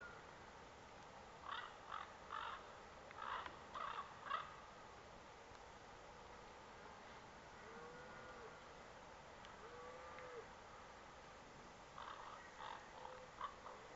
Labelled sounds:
Northern Raven (Corvus corax)
- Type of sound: song
- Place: Morgaushskiy rayon, Chuvashia, Russian Federation
- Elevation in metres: 140
- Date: 2013-07-24 11:30